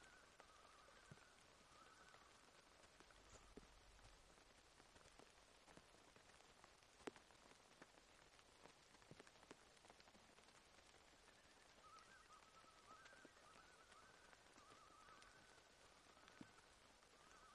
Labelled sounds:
Common Loon (Gavia immer)
- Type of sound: call